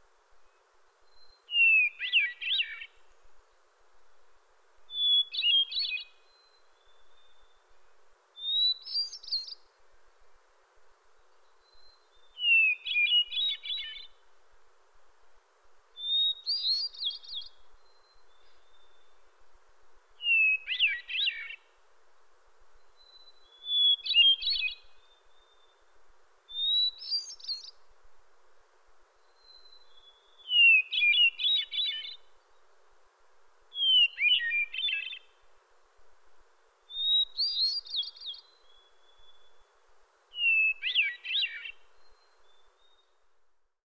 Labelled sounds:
Hermit Thrush (Catharus guttatus)
- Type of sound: song